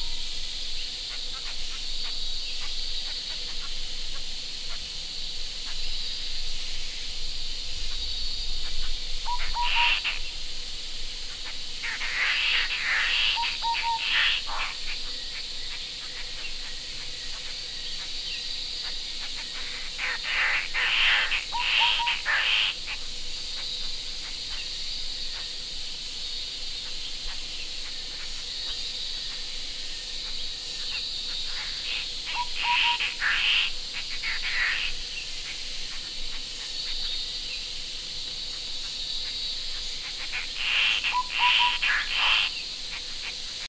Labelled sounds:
Fluffy-backed Tit-Babbler (Macronus ptilosus)
- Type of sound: song